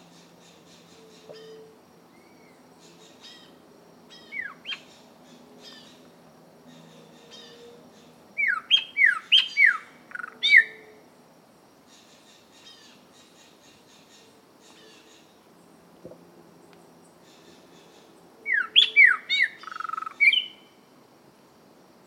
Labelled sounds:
Blue Mockingbird (Melanotis caerulescens)
- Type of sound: song